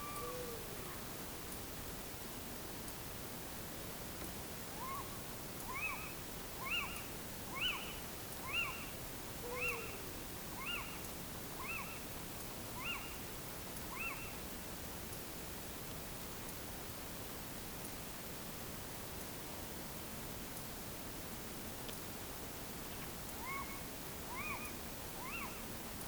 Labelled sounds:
Little Owl (Athene noctua)